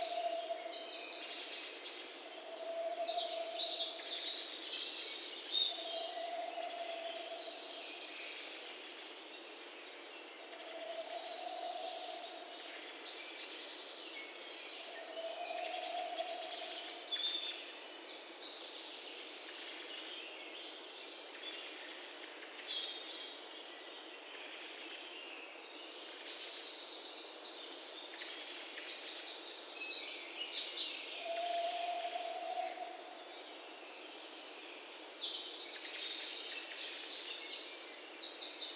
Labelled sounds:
Tawny Owl (Strix aluco)